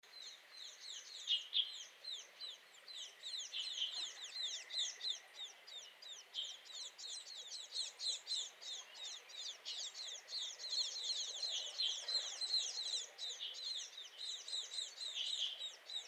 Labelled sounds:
Scaly-breasted Munia (Lonchura punctulata)
- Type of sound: begging call
- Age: nestling
- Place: Luojing Water Conservation Forest, Shanghai, China
- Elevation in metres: 0
- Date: 2021-11-28 07:00